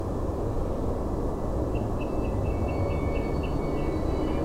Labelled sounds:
Water Rail (Rallus aquaticus)
- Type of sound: flight call, nocturnal flight call
- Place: Great Britain (near Winchester), Hampshire, England, United Kingdom
- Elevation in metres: 40
- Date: 2020-03-24 19:54